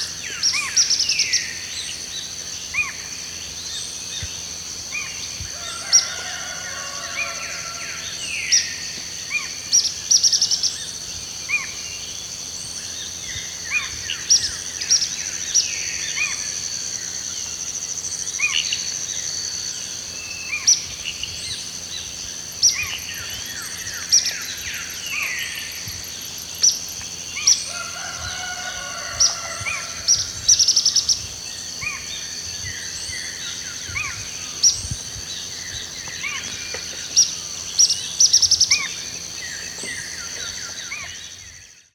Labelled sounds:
Ornate Flycatcher (Myiotriccus ornatus)
- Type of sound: dawn song